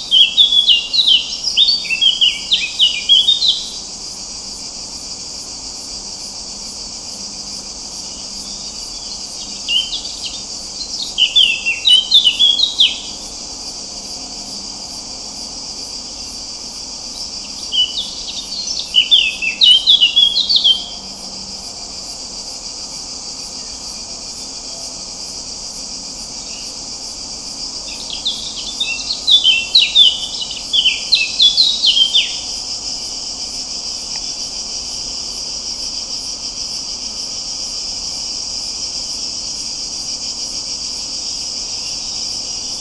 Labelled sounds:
Eurasian Blackcap (Sylvia atricapilla)
- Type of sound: song